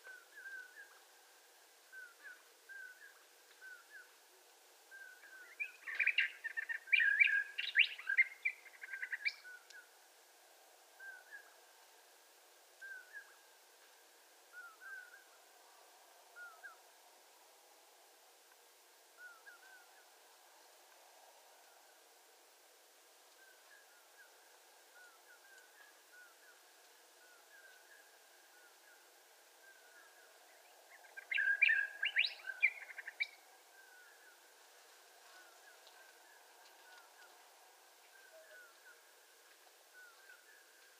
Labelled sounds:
Curve-billed Thrasher (Toxostoma curvirostre)
- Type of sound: dawn song